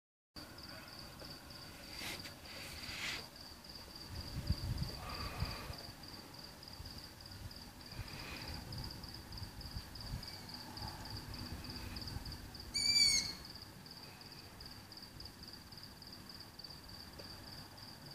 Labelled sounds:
Long-eared Owl (Asio otus)
- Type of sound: call
- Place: Pančevo, Južnobanatski okrug, Vojvodina, Serbia
- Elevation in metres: 30
- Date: 2015-06-29 09:30